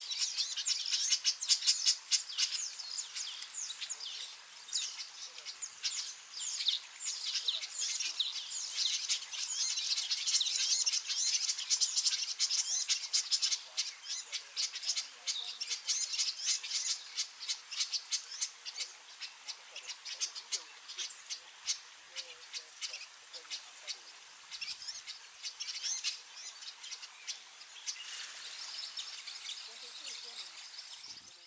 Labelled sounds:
Vieillot's Black Weaver (Ploceus nigerrimus)
- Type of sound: song
- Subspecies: nigerrimus
- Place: Near Kala, Central, Cameroon
- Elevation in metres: 750
- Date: 2014-08-30 12:30